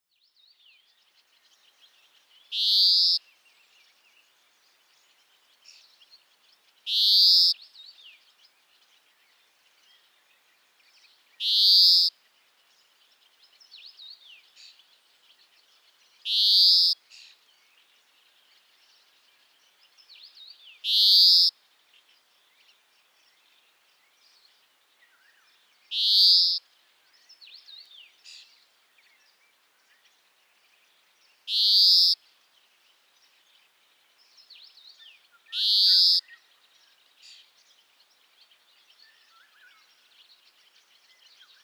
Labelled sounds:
European Greenfinch (Chloris chloris)
- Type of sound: call
- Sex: male
- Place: Palupõhja, Puhja Parish, Tartu maakond, Estonia
- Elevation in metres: 40
- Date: 2021-06-14 06:30